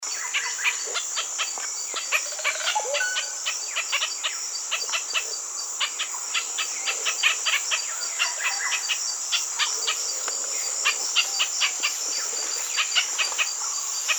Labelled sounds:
Cabanis's Spinetail (Synallaxis cabanisi)
- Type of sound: song?
- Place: Portillo, S of Iberia, Madre de Dios, Peru
- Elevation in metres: 300
- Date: 2011-11-19 08:40
- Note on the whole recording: Natural calls from two birds (same pair as XC91669) inside dense brush by Guadua with standing water on ground. Within 1-4m of ground